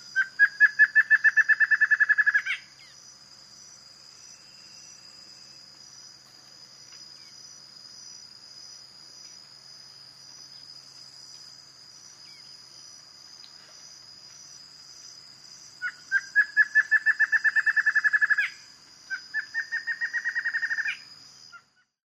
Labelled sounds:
Chestnut-backed Antshrike (Thamnophilus palliatus)
- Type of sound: song